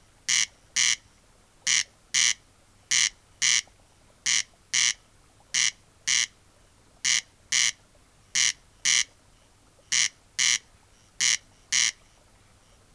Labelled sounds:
Corn Crake (Crex crex)
- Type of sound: song